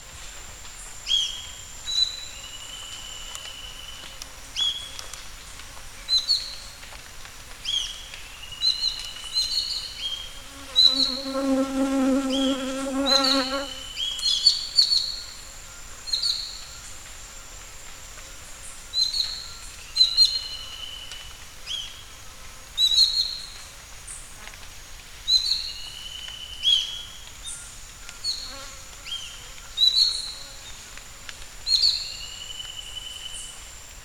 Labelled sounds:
Red-billed Pied Tanager (Lamprospiza melanoleuca)